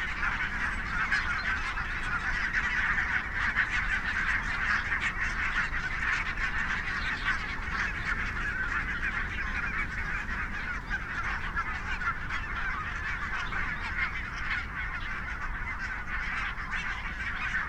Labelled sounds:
Barnacle Goose (Branta leucopsis)